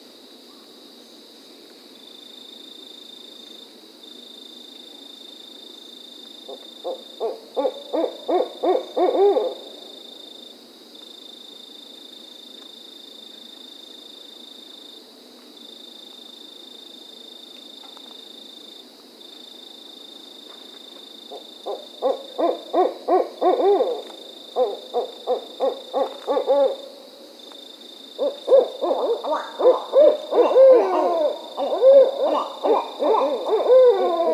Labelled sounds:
Barred Owl (Strix varia)